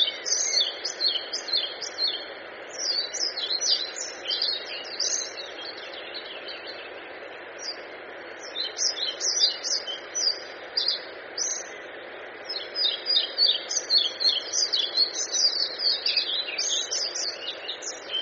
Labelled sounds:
European Pied Flycatcher (Ficedula hypoleuca)
- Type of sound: song